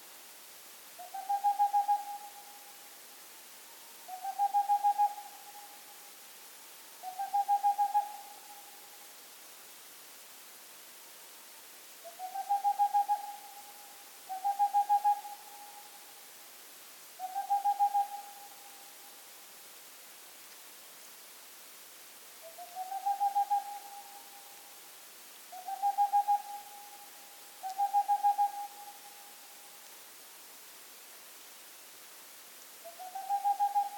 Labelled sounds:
Boreal Owl (Aegolius funereus)
- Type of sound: song